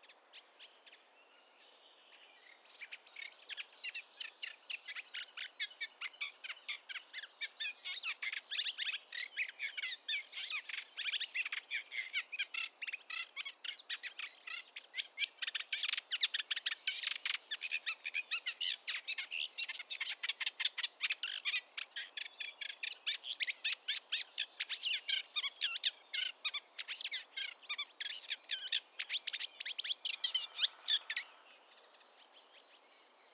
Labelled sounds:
Eurasian Reed Warbler (Acrocephalus scirpaceus)
- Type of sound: song